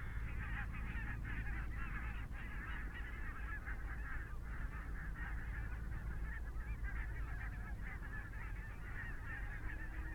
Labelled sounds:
Pink-footed Goose (Anser brachyrhynchus)